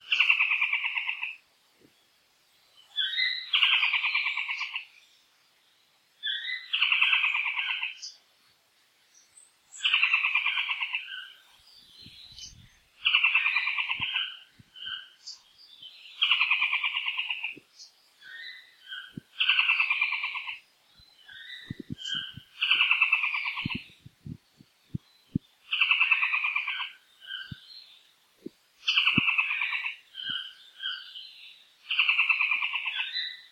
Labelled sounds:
Buff-throated Foliage-gleaner (Automolus ochrolaemus)
- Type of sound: call
- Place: Wilson Botanical Garden, Las Cruces, Puntaneras, Costa Rica
- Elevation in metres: 1200
- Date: 2014-03-26 07:30